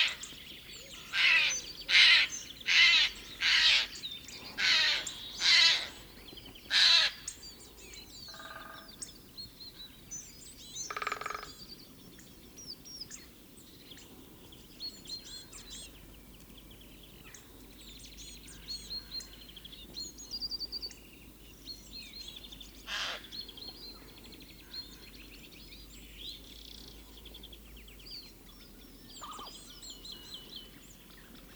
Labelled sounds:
Eurasian Jay (Garrulus glandarius)